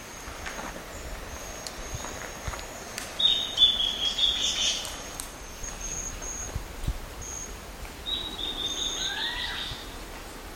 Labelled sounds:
Guianan Warbling Antbird (Hypocnemis cantator)
- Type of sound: song
- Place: La Escalera, Bolívar, Venezuela
- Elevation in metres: 1400
- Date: 2015-02-10 09:30
- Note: With Guianan Cock-of-the-rock recorded